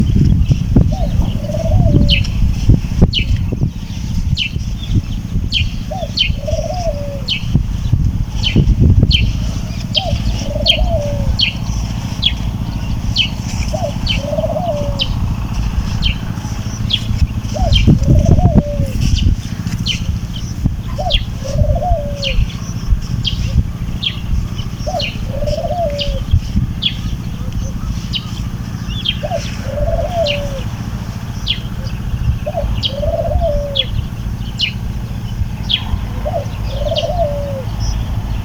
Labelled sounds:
African Collared Dove (Streptopelia roseogrisea)
- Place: University Campus, Maiduguri, Borno, Nigeria
- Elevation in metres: 340
- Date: 2020-09-21 09:00